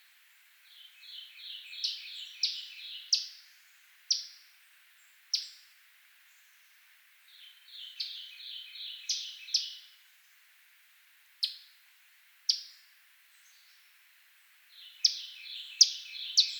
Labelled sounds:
Kentucky Warbler (Geothlypis formosa)